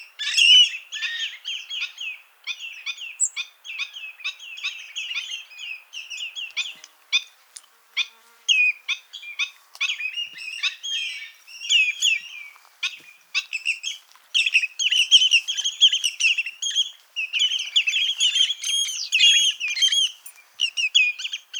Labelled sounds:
Common Redshank (Tringa totanus)
- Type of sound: call